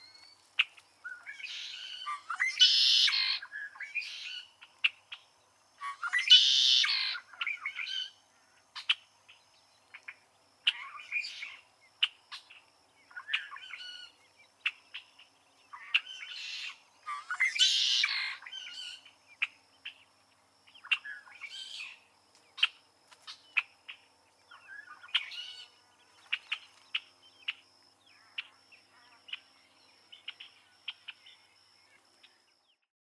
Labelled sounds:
Red-winged Blackbird (Agelaius phoeniceus)